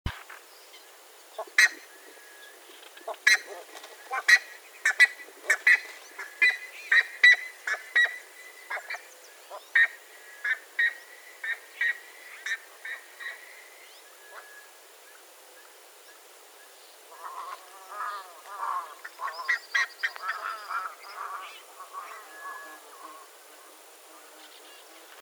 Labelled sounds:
Buff-necked Ibis (Theristicus caudatus)
- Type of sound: song
- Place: Puerto Lopez, Meta, Colombia
- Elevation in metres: 170
- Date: 2013-03-04 10:30